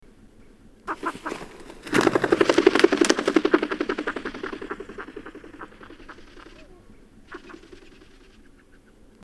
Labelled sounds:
Gunnison Grouse (Centrocercus minimus)
- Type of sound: call
- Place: Gold Basin Creek, Gunnison Co., Colorado, United States
- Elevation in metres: 2600
- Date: 2012-07-05 06:50
- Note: calls and wing noise when flushing from one of the chicks in XC188669